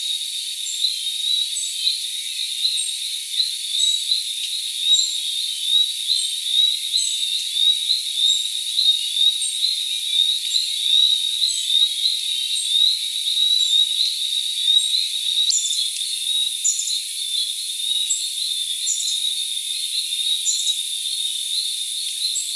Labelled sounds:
African Dusky Flycatcher (Muscicapa adusta)